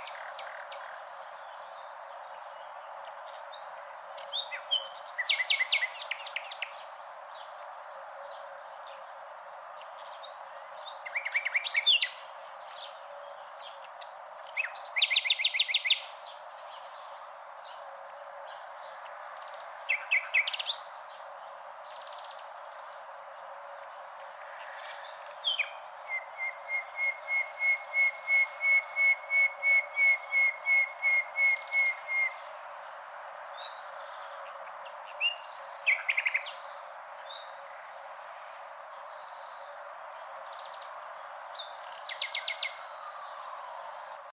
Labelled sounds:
Common Nightingale (Luscinia megarhynchos)
- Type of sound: song